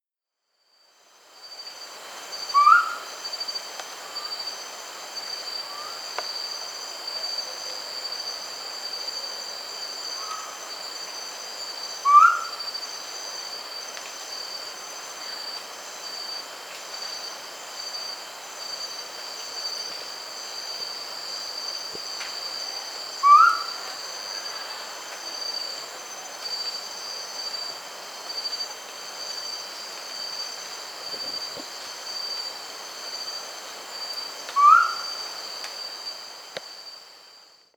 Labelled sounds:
Sulawesi Scops Owl (Otus manadensis)
- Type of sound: song
- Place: Kabupaten Buton, Sulawesi Tenggara, Indonesia
- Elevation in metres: 20
- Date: 2018-07-22 00:00
- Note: Generic location provided. Bird recorded around 'north camp' during Operation Wallacea expedition